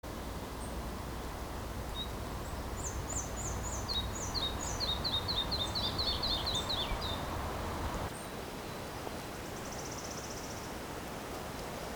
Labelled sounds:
Red-breasted Flycatcher (Ficedula parva)
- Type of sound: song
- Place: Zvenigovskiy rayon, Respublika Mariy El, Russian Federation
- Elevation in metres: 100
- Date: 2017-05-23 10:30